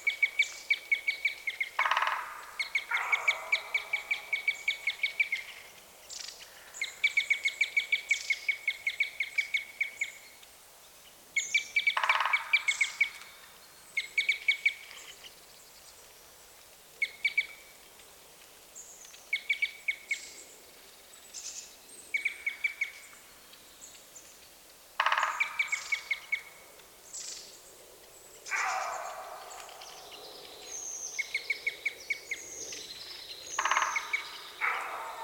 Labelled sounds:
Red Crossbill (Loxia curvirostra)
- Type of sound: call